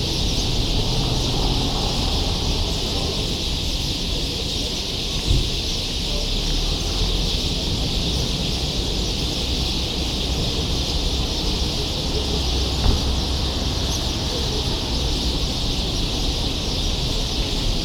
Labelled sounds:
House Sparrow (Passer domesticus)
- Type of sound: song